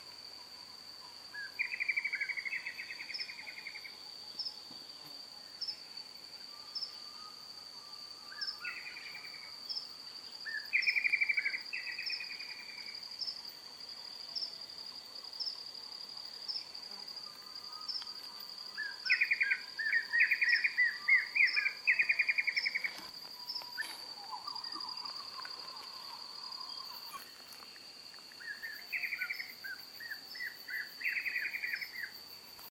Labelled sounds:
Blackish Antbird (Cercomacroides nigrescens)
- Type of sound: duet, song
- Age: adult
- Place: Sinop, Cascalheiras - Mato Grosso, Brazil
- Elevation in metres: 340
- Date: 2022-09-18 6:22
- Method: in the hand